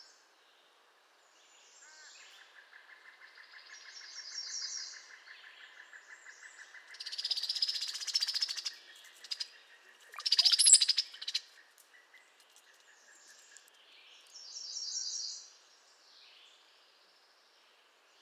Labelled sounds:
Brown-headed Cowbird (Molothrus ater)